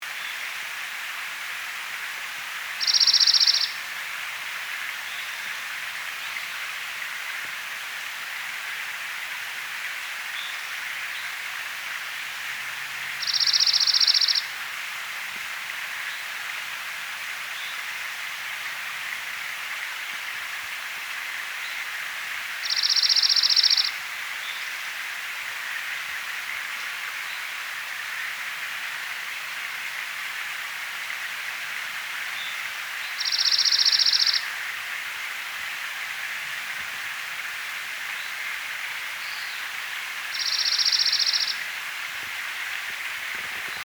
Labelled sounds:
Dark-eyed Junco (Junco hyemalis)
- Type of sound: song
- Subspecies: oreganus
- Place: Davis Creek Regional Park, Washoe County, Nevada, United States
- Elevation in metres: 1600
- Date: 2020-06-30 08:00